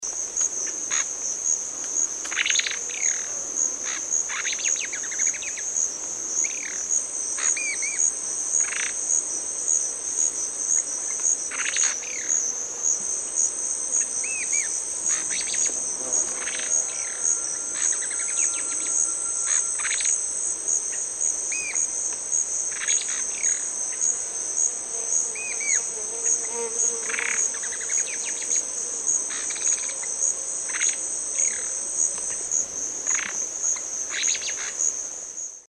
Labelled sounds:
Plain-crested Elaenia (Elaenia cristata)
- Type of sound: song
- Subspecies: cristata
- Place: Pousada Thaimaçu. Rio São Benedito, Brazil
- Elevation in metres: 180
- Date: 2003-04-08 07:51
- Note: Low (7m canopy) forest on white sand. Not seen well and ID not 100%